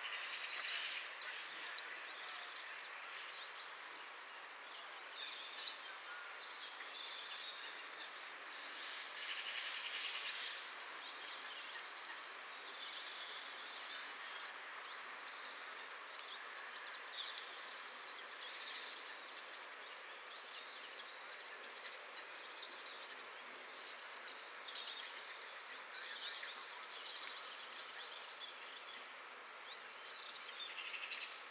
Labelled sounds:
Common Chiffchaff (Phylloscopus collybita)